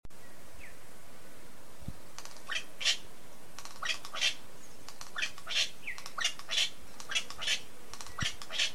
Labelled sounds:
Little Wattlebird (Anthochaera chrysoptera)
- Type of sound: call, song
- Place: Bakers Beach, Tasmania, Australia
- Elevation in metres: 10
- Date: 2013-02-18 18:30
- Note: Narawntapu National Park near camping ground/visitor's centre